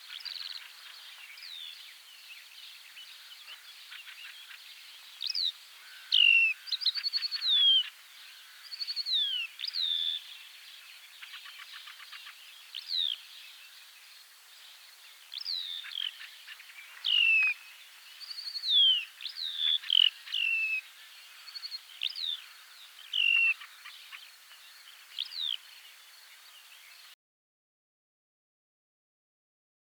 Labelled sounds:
Eurasian Skylark (Alauda arvensis)